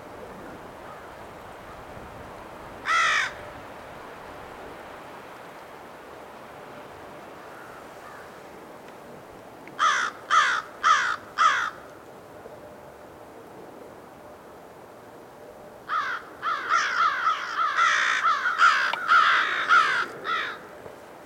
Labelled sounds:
American Crow (Corvus brachyrhynchos)
- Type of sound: call